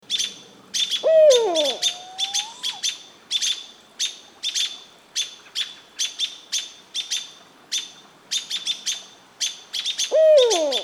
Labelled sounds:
Barred Owl (Strix varia)
- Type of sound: song
- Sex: female, male
- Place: Discovery Park, King Co., WA, United States
- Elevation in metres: 110
- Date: 2015-06-19 20:42
- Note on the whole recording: Pair of birds sitting within 3m of each other, one calling quietly